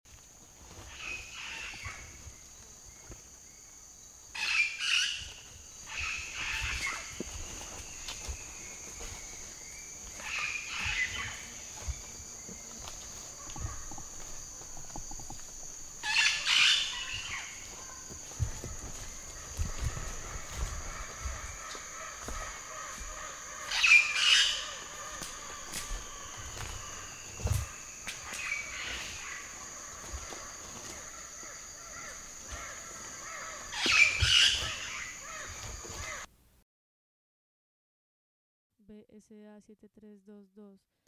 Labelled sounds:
Short-tailed Parrot (Graydidascalus brachyurus)
- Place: PNN Amacayacu, isla Mocagua al NW de Leticia, Selva de tierra firme, Colombia
- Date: 2001-10-12